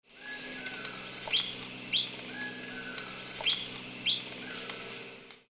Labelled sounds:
Alagoas Tyrannulet (Phylloscartes ceciliae)
- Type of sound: canto
- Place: Mata do Pinto - Us. Serra Grande, Sao Jose da Laje-AL, Alagoas, Brazil
- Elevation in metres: 530
- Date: 2017-06-18 07:20